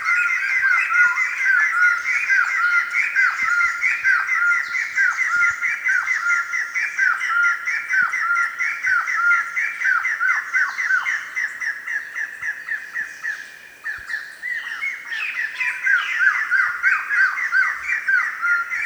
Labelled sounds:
White-crested Laughingthrush (Garrulax leucolophus)
- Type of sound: song